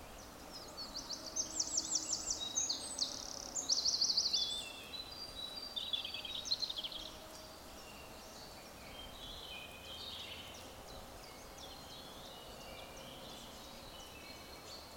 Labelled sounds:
Eurasian Wren (Troglodytes troglodytes)
- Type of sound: song